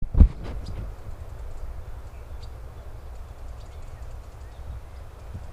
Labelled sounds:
Barn Swallow (Hirundo rustica)
- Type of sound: flight call
- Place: lora del río, sevilla, andalucía, Spain
- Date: 2014-05-20
- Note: Soft call. Mediterranean mixed forest with Pinus Pinea, Quercus Spp, and Olea Europaea, with bush of Cistus Spp., Mirtus Comunis and another species. Llamada suave. Bosque mediterráneo de pinos, encinas y olivos con matorral de jara, mirto y otras especies